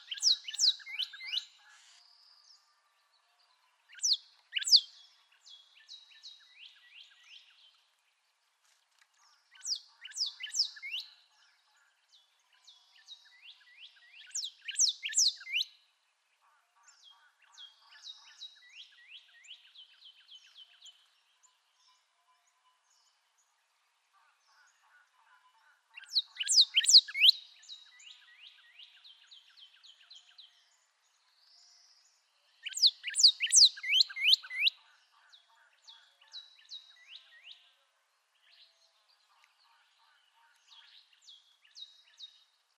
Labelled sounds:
Northern Cardinal (Cardinalis cardinalis)
- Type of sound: song